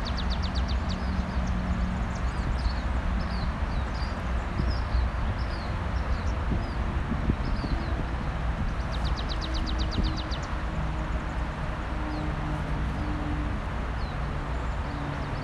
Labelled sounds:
Common Yellowthroat (Geothlypis trichas)
- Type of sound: song